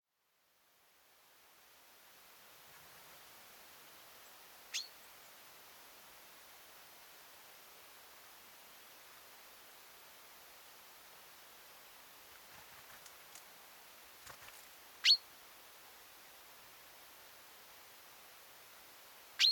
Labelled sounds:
Common Chaffinch (Fringilla coelebs)
- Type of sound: call
- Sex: female
- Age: adult
- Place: Valle del Guadiato (near Villaviciosa de Córdoba), Córdoba, Andalucía, Spain
- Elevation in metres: 320
- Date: 2023-12-22
- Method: in the hand